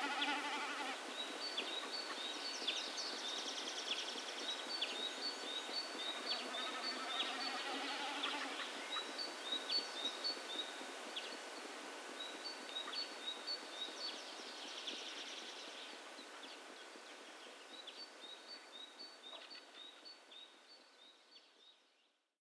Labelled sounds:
Common Snipe (Gallinago gallinago)
- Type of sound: display flight